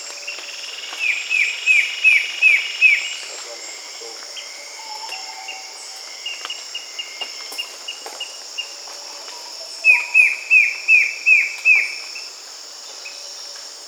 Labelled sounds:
Yellow-billed Jacamar (Galbula albirostris)